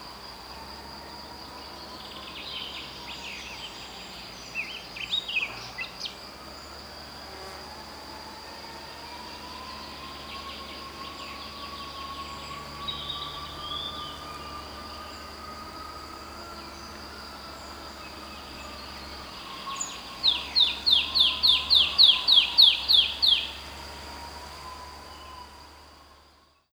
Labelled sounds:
Eurasian Blackcap (Sylvia atricapilla)